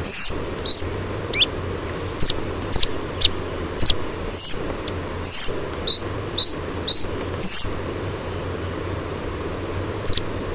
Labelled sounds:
Scaly-breasted Hummingbird (Phaeochroa cuvierii)
- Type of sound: song